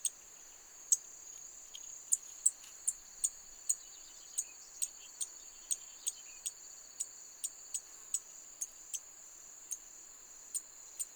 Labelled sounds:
'Mantaro Thornbird' (Phacellodomus tax)
- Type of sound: call